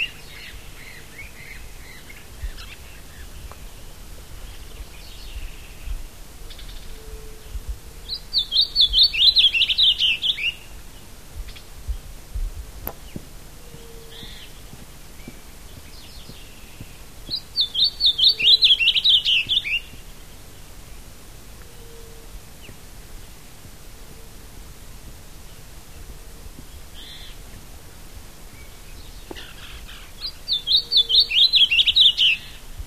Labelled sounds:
Southern Yellowthroat (Geothlypis velata)
- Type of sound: song